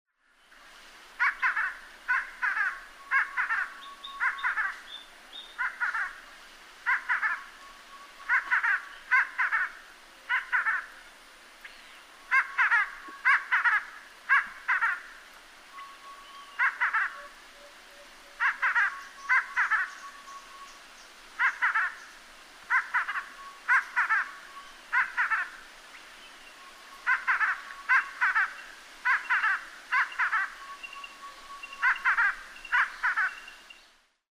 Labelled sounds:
Simple Greenbul (Chlorocichla simplex)
- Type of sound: song
- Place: Ebekawopa (Abrafo)--"stingless bee center" forest patch, Ghana
- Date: 2022-03-23 10:00